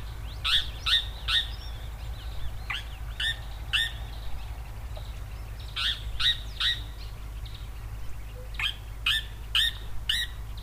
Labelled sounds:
Crested Gallito (Rhinocrypta lanceolata)
- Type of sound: alarm call